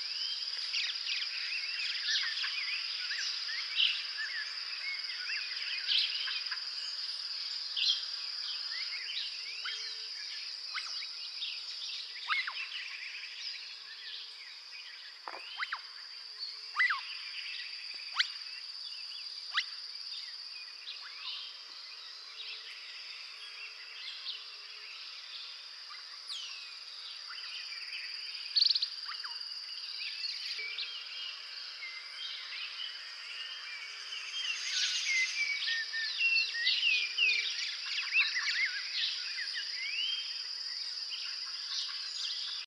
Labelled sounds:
Spot-breasted Oriole (Icterus pectoralis)
- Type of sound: song